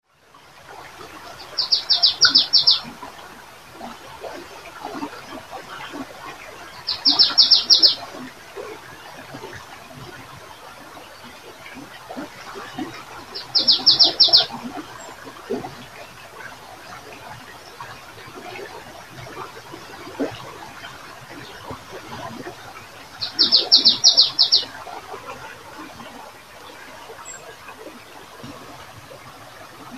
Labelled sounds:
Marsh Tit (Poecile palustris)
- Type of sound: song
- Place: Zlatinata, Strelcha, Pazardzhik Province, Bulgaria
- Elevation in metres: 480
- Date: 2015-08-28 17:37